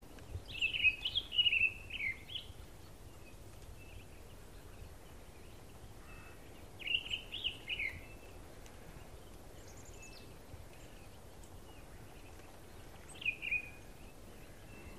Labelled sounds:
Townsend's Solitaire (Myadestes townsendi)
- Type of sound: song
- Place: Great Sand Dunes National Park campground, Alamosa County, Colorado, United States
- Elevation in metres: 2500
- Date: 2019-12-12 10:00